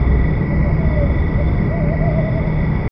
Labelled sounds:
Maghreb Owl (Strix mauritanica)
- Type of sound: song
- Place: Marrakech, Marrakech, Marrakech-Safi, Morocco
- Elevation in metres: 440
- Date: 2019-03-29 23:00